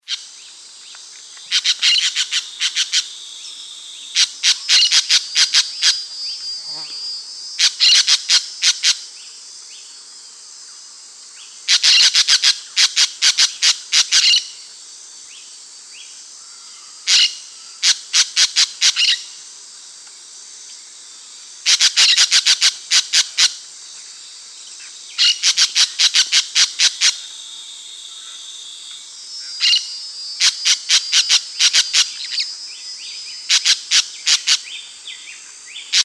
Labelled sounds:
Cobalt-winged Parakeet (Brotogeris cyanoptera)
- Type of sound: call
- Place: Reserva Extrativista Alto Juruá. Foz do Tejo, Brazil
- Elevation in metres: 220
- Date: 1999-09-27 11:40
- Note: Open area with bushes - two birds in low tree